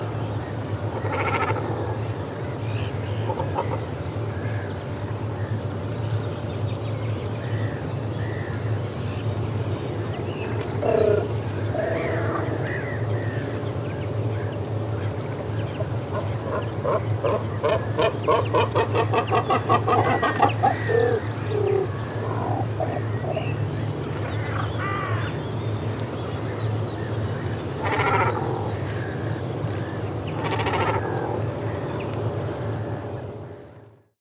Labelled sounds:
Great Cormorant (Phalacrocorax carbo)
- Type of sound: call
- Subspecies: sinensis
- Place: Ins, Erlach District, Canton of Bern, Switzerland
- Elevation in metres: 460
- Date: 2014-03-18 12:00
- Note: birds in a small colony